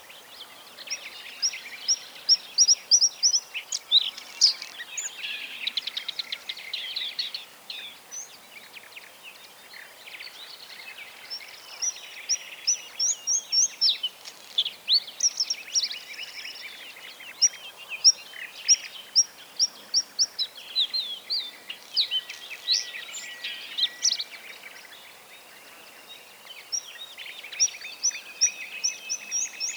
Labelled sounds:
Bluethroat (Luscinia svecica)
- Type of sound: song